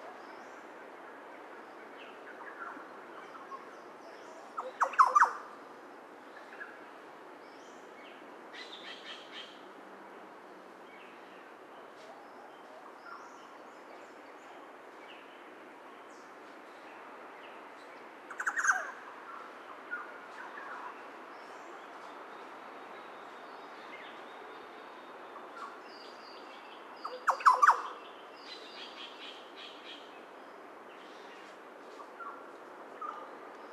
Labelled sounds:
Green Oriole (Oriolus flavocinctus)